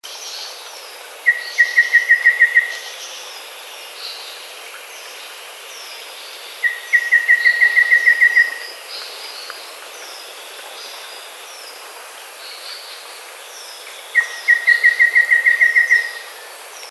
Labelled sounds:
Golden Babbler (Cyanoderma chrysaeum)
- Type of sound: song
- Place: Bach Ma, Vietnam
- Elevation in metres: 1200
- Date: 2009-03-04